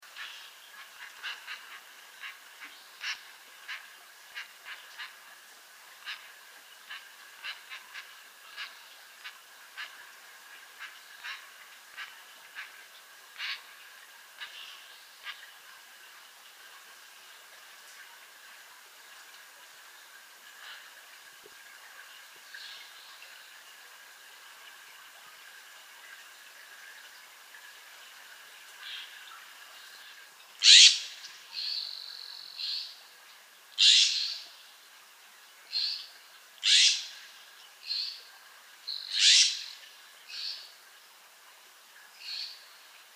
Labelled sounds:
California Scrub Jay (Aphelocoma californica)
- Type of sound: call
- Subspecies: obscura
- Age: adult
- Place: Mike's Sky Rancho, Sierra San Pedro Martir, Baja California, Mexico
- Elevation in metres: 1200
- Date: 2021-05-18 19:36
- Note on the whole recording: not seen actually making the call, a very quiet chuff, but heard and seen just before in the willow; quality poor; interval shortened at 0:30 and 1:09 from the same spot, two birds calling after sunset, at 1939 hours, quality much better